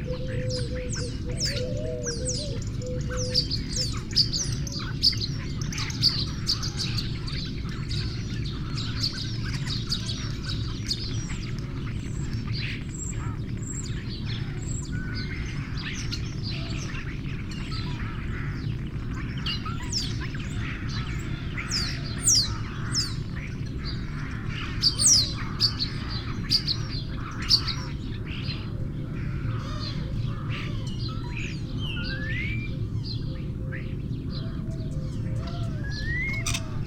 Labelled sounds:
Common Starling (Sturnus vulgaris)